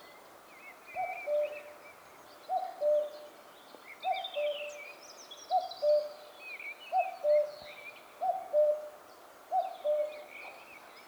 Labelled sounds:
Common Cuckoo (Cuculus canorus)
- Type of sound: song
- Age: adult
- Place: Aliste (near Figueruela de Abajo), Zamora, Castilla y León, Spain
- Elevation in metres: 800
- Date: 2024-04-05 18:30